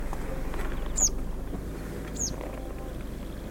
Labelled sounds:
Citrine Wagtail (Motacilla citreola)
- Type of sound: flight call
- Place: Vila Franca de Xira (near Sobralinho), Vila Franca de Xira, Lisboa, Portugal
- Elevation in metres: 0
- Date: 2019-03-23 09:00